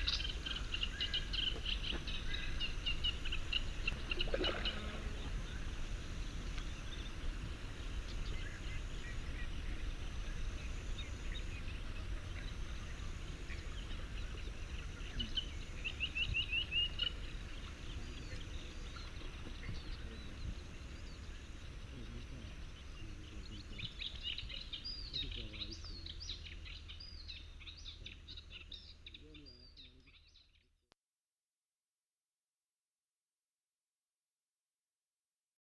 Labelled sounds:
Moustached Warbler (Acrocephalus melanopogon)
- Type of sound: song